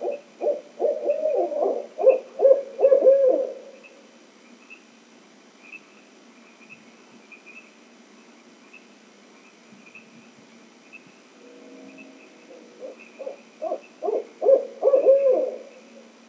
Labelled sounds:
Barred Owl (Strix varia)
- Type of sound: duet